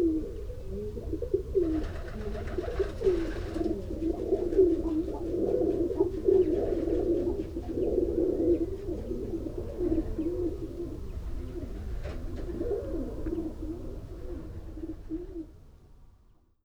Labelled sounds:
Rock Dove (Columba livia)
- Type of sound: song